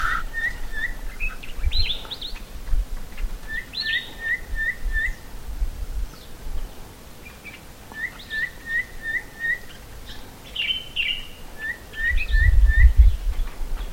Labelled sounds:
Cape Batis (Batis capensis)
- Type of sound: call
- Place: Graaff-Reinet, Western District, Eastern Cape, South Africa
- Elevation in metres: 800
- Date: 2014-03-15 08:00